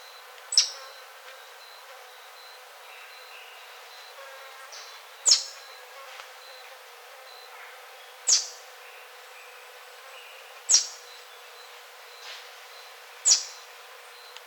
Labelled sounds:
Rufous Gnateater (Conopophaga lineata)
- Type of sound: call
- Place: Boa Nova, Wet Forest, state of Bahia, Brazil
- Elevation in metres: 700
- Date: 2004-09-16 00:00